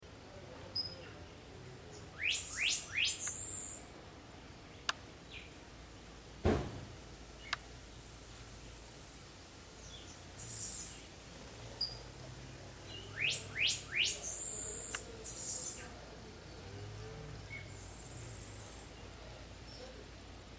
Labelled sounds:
Puerto Rican Bullfinch (Melopyrrha portoricensis)
- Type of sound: song
- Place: cidra, Puerto Rico
- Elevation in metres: 500
- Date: 2009-05-19
- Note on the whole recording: urb sabanera Extract from a video of enerediedo on youtube